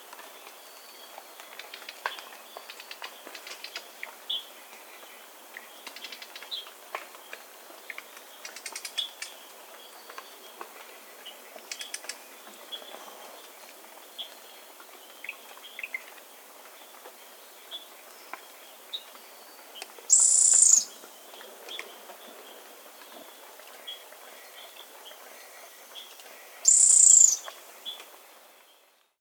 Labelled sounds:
Spotted Barbtail (Premnoplex brunnescens)
- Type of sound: song